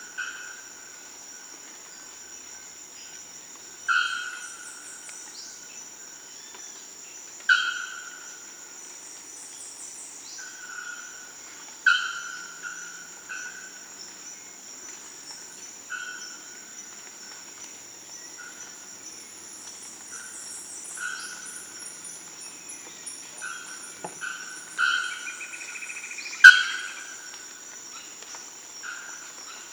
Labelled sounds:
Bahia Antwren (Herpsilochmus pileatus)